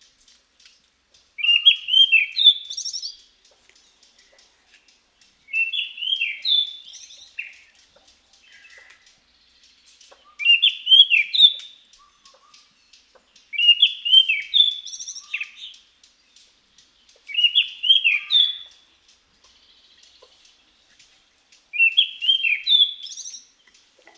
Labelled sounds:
Abyssinian Thrush (Turdus abyssinicus)
- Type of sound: song